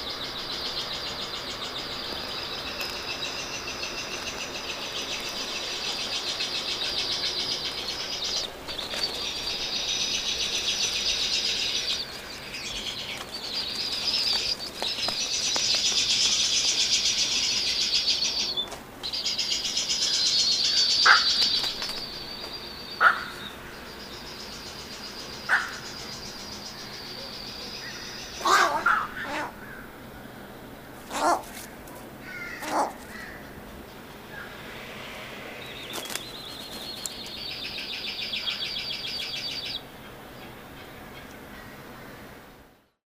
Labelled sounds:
Yellow-crowned Night Heron (Nyctanassa violacea)